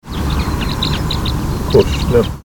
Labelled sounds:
Red Crossbill (Loxia curvirostra)
- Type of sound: flight call
- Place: Horn, Nyköping Municipality, Södermanlands län, Sweden
- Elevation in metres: 10
- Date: 2021-09-14 07:43
- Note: Migrating over